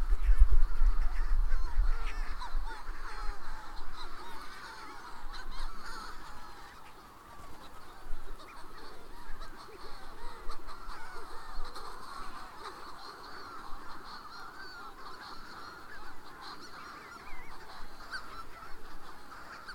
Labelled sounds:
Manx Shearwater (Puffinus puffinus)